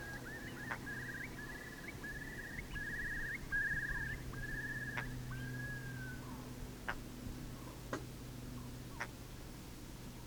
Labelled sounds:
Willow Ptarmigan (Lagopus lagopus)